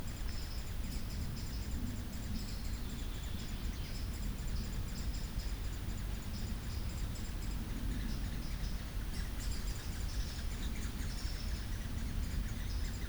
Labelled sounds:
Great Spotted Woodpecker (Dendrocopos major)
- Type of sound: begging call, call
- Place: Rovereto, Provincia di Trento, Trentino-Alto Adige, Italy
- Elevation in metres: 600
- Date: 2017-05-13 11:50
- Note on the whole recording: Chicks and adult at nest